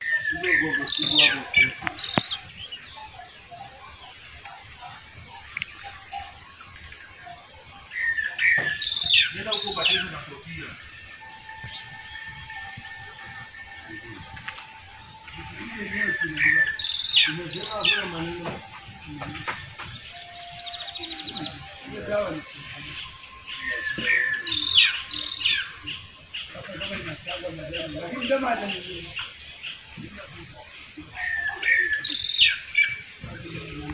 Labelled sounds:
Bare-eyed Thrush (Turdus tephronotus)
- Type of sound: call, song
- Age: adult
- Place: Mandegee farm, oloitoktok, Kenya
- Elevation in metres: 1500
- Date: 2021-04-06 08:03